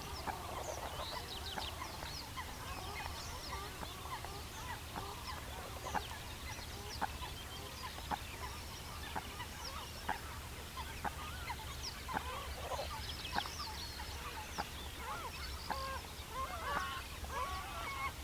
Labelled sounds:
Ruddy Shelduck (Tadorna ferruginea)